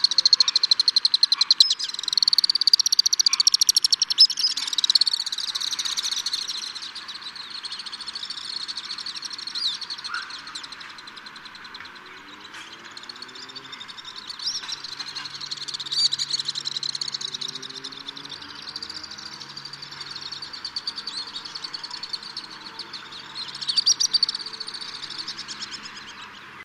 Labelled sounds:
Alpine Swift (Tachymarptis melba)
- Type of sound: flight call